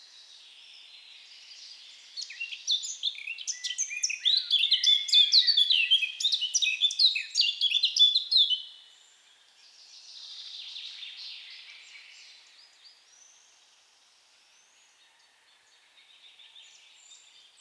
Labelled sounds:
Eurasian Blackcap (Sylvia atricapilla)
- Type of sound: song